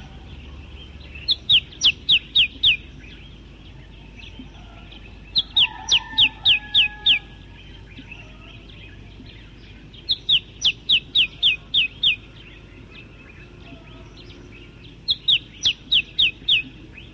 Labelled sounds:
Splendid Sunbird (Cinnyris coccinigastrus)
- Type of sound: song